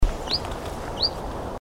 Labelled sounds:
Canary Islands Chiffchaff (Phylloscopus canariensis)
- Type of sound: call
- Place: Comarca Centro (near Tejeda), Las Palmas, Canarias, Spain
- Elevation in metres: 900
- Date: 2017-02-17 07:31